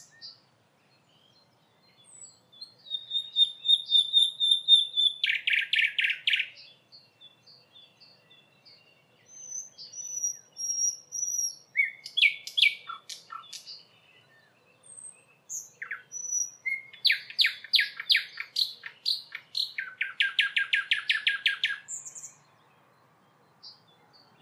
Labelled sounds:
Thrush Nightingale (Luscinia luscinia)
- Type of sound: song